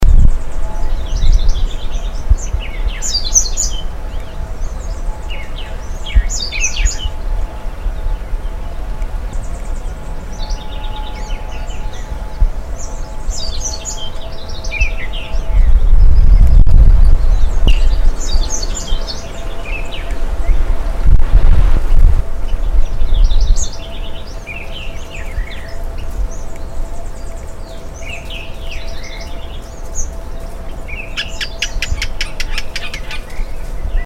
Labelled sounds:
Black-faced Grassquit (Melanospiza bicolor)
- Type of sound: song
- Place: Cabo de la Vela (Guajira), Colombia
- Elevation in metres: 0
- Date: 2005-10-30